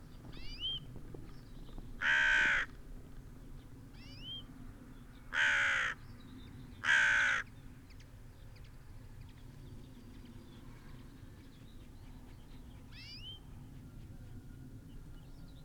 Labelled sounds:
Carrion Crow (Corvus corone)
- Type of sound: call
- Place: Ryedale District (near West Lutton), North Yorkshire, England, United Kingdom
- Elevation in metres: 90
- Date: 2014-06-25 05:18
- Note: Crow call ... not filtered ... parabolic